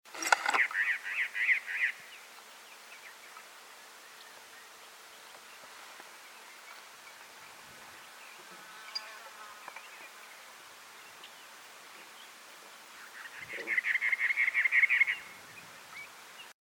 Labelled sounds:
Cactus Wren (Campylorhynchus brunneicapillus)
- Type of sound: song
- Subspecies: bryanti
- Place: Mesa la Pitahaya, Mexico
- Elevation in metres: 300
- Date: 2001-03-04 12:15
- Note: territory No 3 today; first song an ugly fragment, then one more song